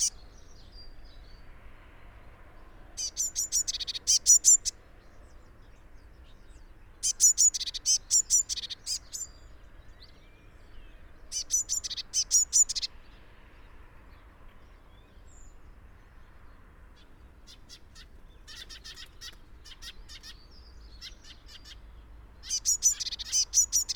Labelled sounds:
Eurasian Blue Tit (Cyanistes caeruleus)